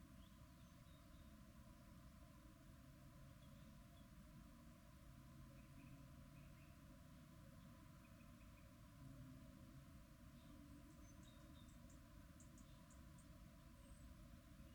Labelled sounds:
Song Thrush (Turdus philomelos)
- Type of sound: alarm call, song
- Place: diedorf, kursana..domizil..'haus vinzenz'/schwaben, bayern, Germany
- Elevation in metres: 500
- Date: 2023-03-18